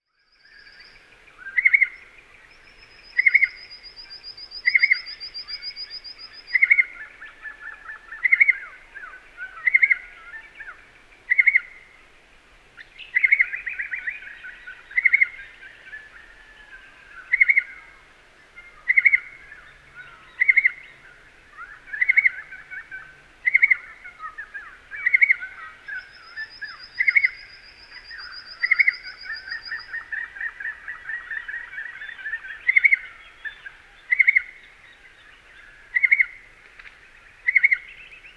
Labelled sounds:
Striated Pardalote (Pardalotus striatus)
- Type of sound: song
- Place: Eurimbula, Gladstone Regional, Queensland, Australia
- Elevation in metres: 10
- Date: 2018-09-09 07:30